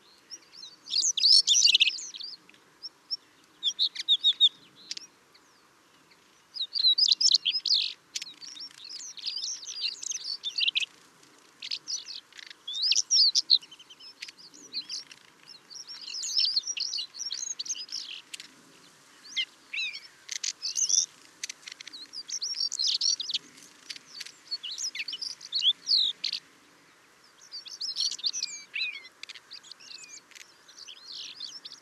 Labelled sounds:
European Stonechat (Saxicola rubicola)
- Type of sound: song